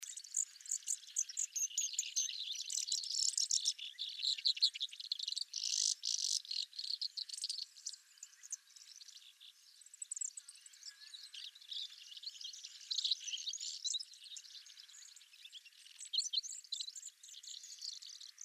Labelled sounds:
Brewer's Sparrow (Spizella breweri)
- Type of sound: song
- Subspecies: breweri
- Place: Papago Well, Cabeza Prieta NWR, United States
- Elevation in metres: 200
- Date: 2019-02-25 15:58